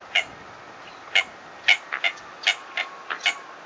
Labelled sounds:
American Coot (Fulica americana)
- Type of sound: call
- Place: Leona Turnbull Birding Center, Port Aransas, Nueces, Texas, United States
- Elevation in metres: 0
- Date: 2010-11-27 17:00
- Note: High pass filtering to remove some anthropogenic noise at 300K